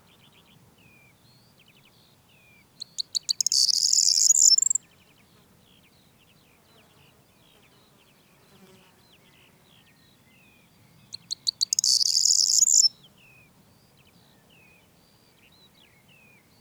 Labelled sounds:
Corn Bunting (Emberiza calandra)